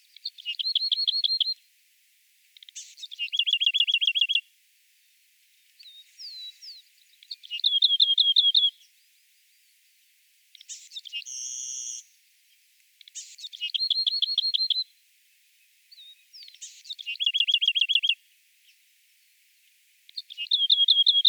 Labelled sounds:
Grass Wren (Cistothorus platensis)
- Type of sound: song